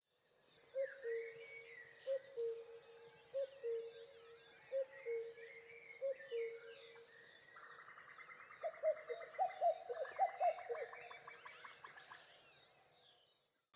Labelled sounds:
Common Cuckoo (Cuculus canorus)
- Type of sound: duet, song
- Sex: female, male
- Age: adult
- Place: Berguedà (near La Molina), Girona, Catalunya, Spain
- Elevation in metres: 1900
- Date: 2022-05-14 06:00